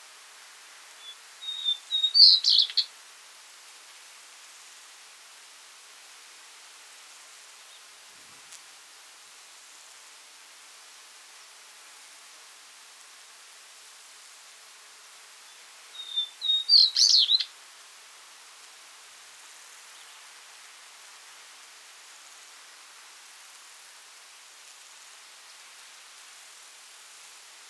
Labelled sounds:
White-bellied Redstart (Luscinia phaenicuroides)
- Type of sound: song